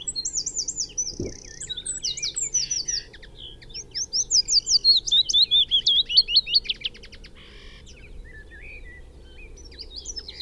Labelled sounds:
Willow Warbler (Phylloscopus trochilus)
- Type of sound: song